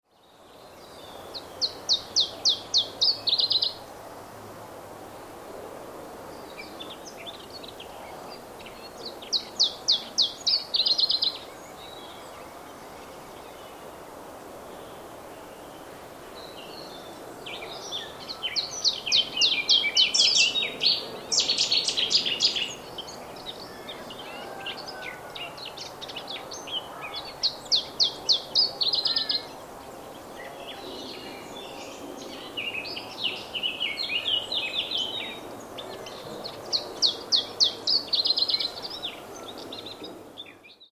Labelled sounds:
Iberian Chiffchaff (Phylloscopus ibericus)
- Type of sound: song
- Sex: male
- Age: adult
- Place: Veiga da Cruz, Brañas de Laíño, Dodro, A Coruña, Galicia, Spain
- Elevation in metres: 0
- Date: 2021-04-17 11:30